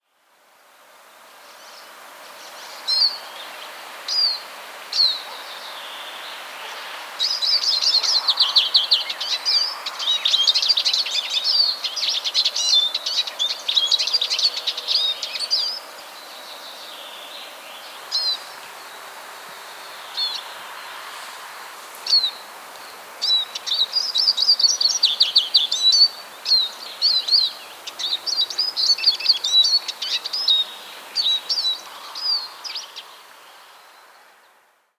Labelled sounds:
Eurasian Siskin (Spinus spinus)
- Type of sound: call, song
- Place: Särna, Dalarna, Sweden
- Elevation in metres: 440
- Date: 2015-06-03 07:30